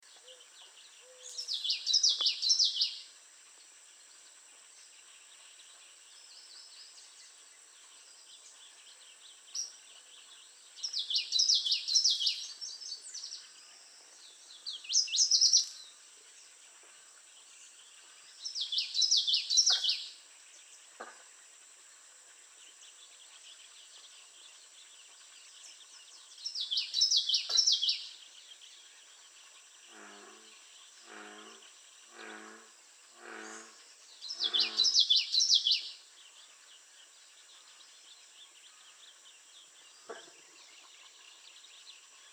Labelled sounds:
Common Yellowthroat (Geothlypis trichas)
- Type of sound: song
- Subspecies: chryseola
- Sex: male
- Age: adult
- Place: San Bernardino National Wildlife Refuge, Cochise County, Arizona, United States
- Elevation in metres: 1100
- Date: 2022-08-13 07:43
- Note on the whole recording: singing from 5-10 m up in cottonwoods above a pond, then, interval shortened at 5:14 by 3:06, low in marsh vegetation